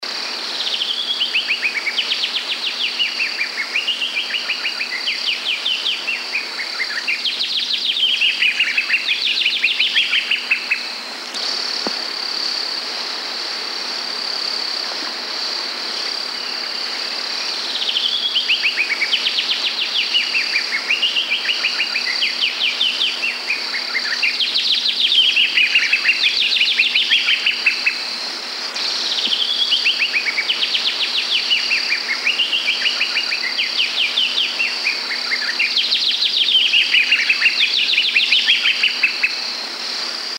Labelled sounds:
Black-throated Honeyeater (Caligavis subfrenata)
- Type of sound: song
- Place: 'Ambua Lodge', Southern Highlands, Papua New Guinea
- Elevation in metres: 850
- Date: 1990-07-22 07:00